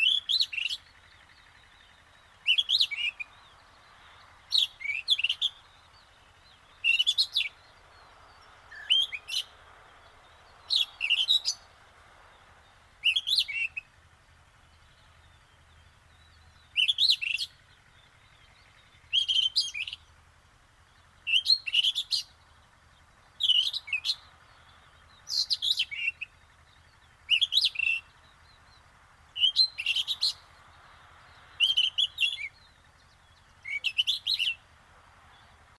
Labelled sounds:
Rufous-tailed Scrub Robin (Cercotrichas galactotes)
- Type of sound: song